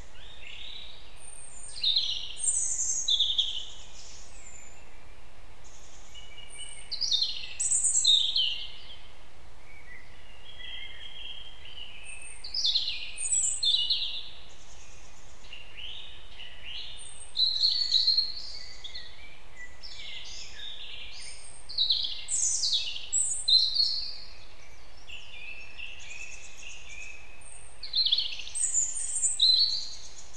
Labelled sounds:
European Robin (Erithacus rubecula)
- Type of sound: song